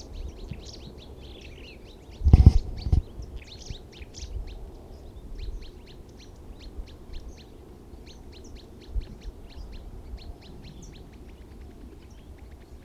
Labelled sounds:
Levaillant's Cisticola (Cisticola tinniens)
- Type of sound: call